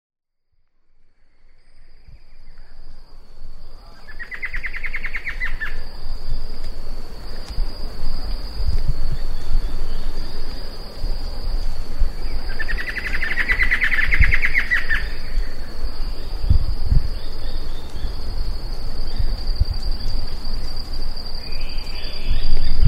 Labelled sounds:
Large-billed Antwren (Herpsilochmus longirostris)
- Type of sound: song
- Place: Chapada dos Guimarães, Mato Grosso state, Brazil
- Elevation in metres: 700
- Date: 2011-06-08 08:10
- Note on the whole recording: pos playback